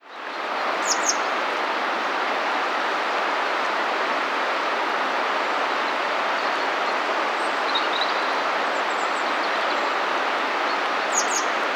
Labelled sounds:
Grey Wagtail (Motacilla cinerea)
- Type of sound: call, song
- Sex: male
- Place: Mercantour National Park (near Breil-sur-Roya), Alpes-Maritimes, Provence-Alpes-Côte d'Azur, France
- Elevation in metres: 280
- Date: 2015-04-05 13:30
- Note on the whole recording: High pass filter (1500Hz, 6dB)